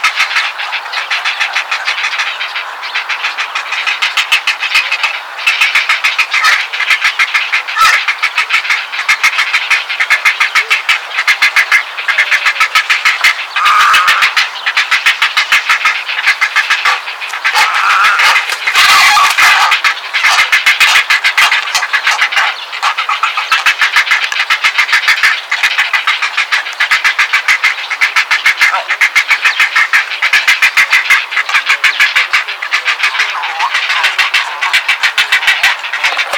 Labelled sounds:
Grey Heron (Ardea cinerea)
- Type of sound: begging call